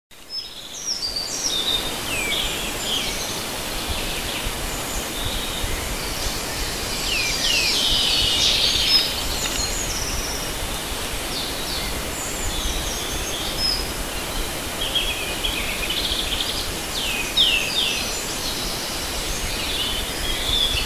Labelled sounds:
Collared Flycatcher (Ficedula albicollis)
- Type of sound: song
- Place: Accettura, Provincia di Matera, Basilicata, Italy
- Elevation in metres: 1020
- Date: 2016-05-08 10:00